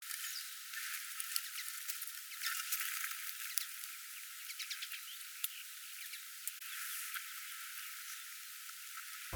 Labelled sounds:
Twite (Linaria flavirostris)
- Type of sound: flight call
- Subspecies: kirghizorum
- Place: Ayteke Bi District, Aktobe, Kazakhstan
- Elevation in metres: 190
- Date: 2014-04-28 16:30